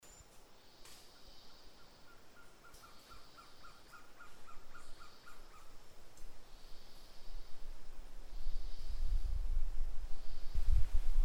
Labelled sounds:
Gartered Trogon (Trogon caligatus)
- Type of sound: call
- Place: Reserva de la Biosfera Río Plátano - Casa de Tabla, Colon, Honduras
- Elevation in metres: 360
- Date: 2015-07-07 10:00